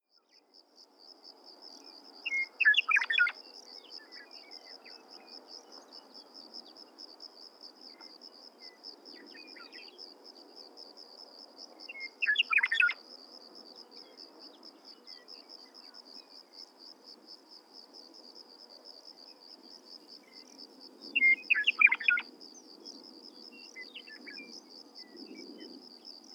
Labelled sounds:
Western Meadowlark (Sturnella neglecta)
- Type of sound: song
- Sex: male
- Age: adult
- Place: Carrizo Plain National Monument (near Santa Margarita), Soda Lake, San Luis Obispo County, California, United States
- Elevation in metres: 600
- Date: 2020-05-03 10:59